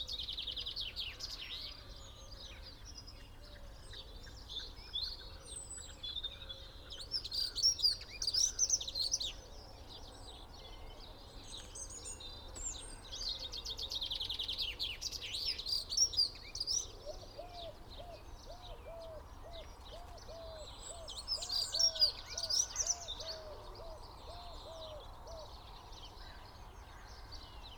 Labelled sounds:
Dunnock (Prunella modularis)
- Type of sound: song